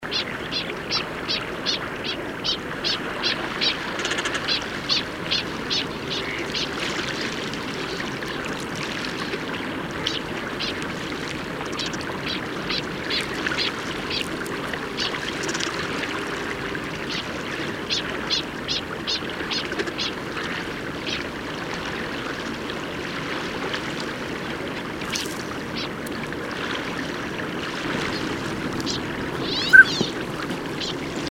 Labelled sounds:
Northern Pintail (Anas acuta)
- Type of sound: call, song
- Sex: male
- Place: Middle Vistula, Tarchomin, Warsaw, Poland
- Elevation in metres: 70
- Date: 2011-02-13 16:00